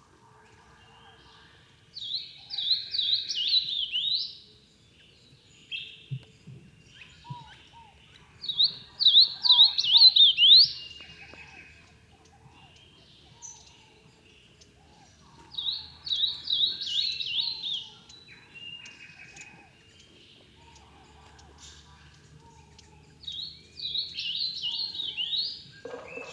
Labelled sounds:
Pale-billed Woodpecker (Campephilus guatemalensis)
- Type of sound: drumming